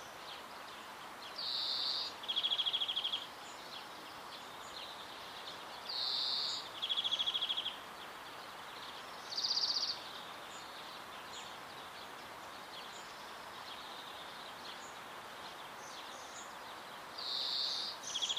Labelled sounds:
European Greenfinch (Chloris chloris)